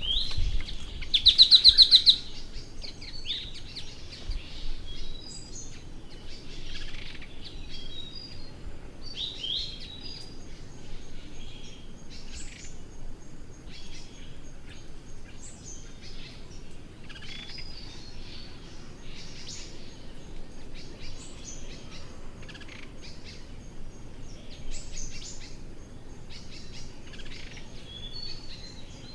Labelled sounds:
Scaly-crowned Babbler (Malacopteron cinereum)